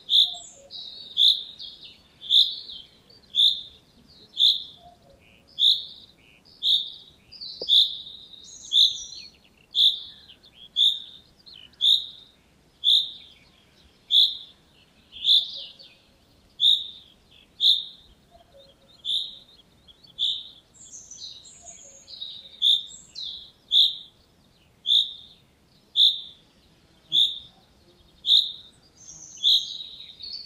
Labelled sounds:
Common Chaffinch (Fringilla coelebs)
- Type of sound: call